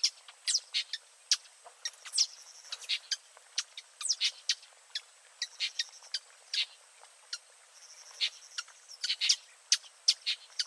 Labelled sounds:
Black-headed Weaver (Ploceus melanocephalus)